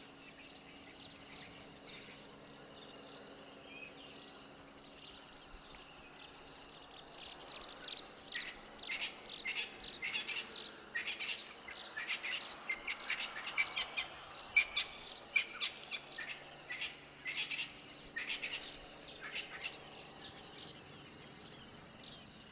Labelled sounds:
Natal Spurfowl (Pternistis natalensis)
- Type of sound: call